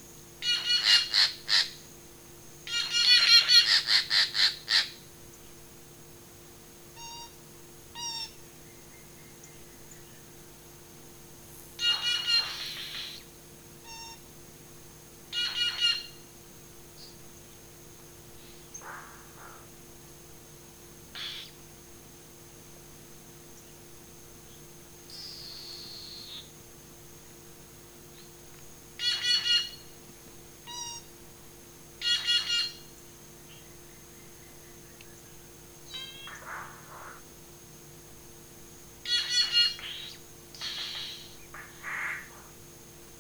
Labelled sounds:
Inca Jay (Cyanocorax yncas)
- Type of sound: call